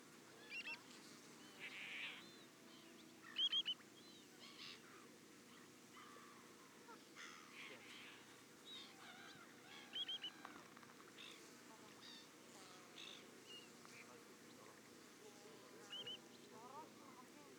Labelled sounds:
Terek Sandpiper (Xenus cinereus)
- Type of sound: flight call
- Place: Durgun, Khovd, Mongolia
- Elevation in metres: 1200
- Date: 2022-09-03 09:00